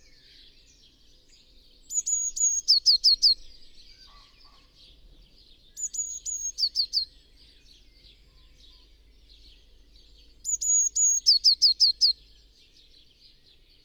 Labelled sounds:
Eurasian Blue Tit (Cyanistes caeruleus)